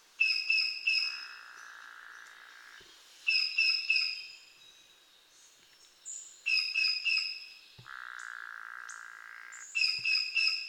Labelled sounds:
Green Jay (Cyanocorax luxuosus)
- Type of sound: song